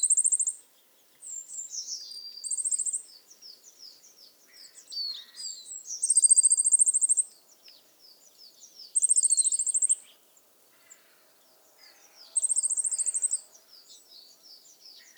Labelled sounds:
Coal Tit (Periparus ater)
- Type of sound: subsong